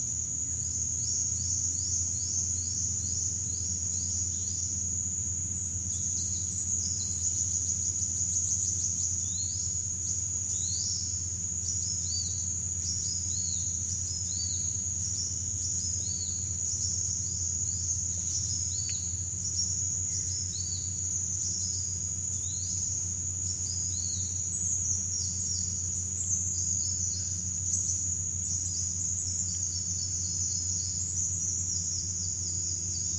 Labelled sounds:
Ruby-cheeked Sunbird (Chalcoparia singalensis)
- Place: Larut Dan Matang, Perak, Malaysia
- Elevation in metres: 10
- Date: 2015-07-20 08:00